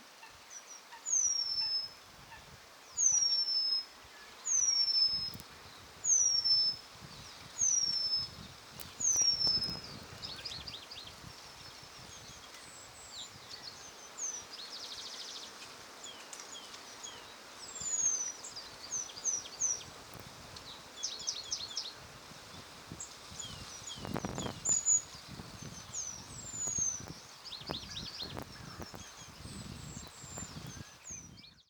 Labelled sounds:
Eurasian Penduline Tit (Remiz pendulinus)